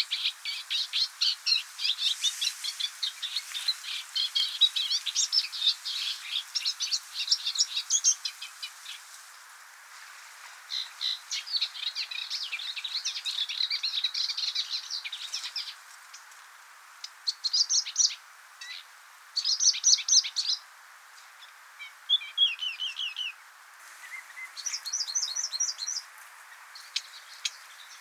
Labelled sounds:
Moustached Warbler (Acrocephalus melanopogon)
- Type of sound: song